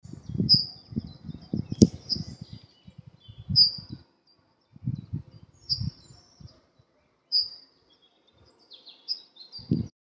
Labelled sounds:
Yellowhammer (Emberiza citrinella)
- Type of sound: call
- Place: Gmina Pszczyna (near Pszczyna), pszczyński, śląskie, Poland
- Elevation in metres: 240
- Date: 2016-04-04 17:00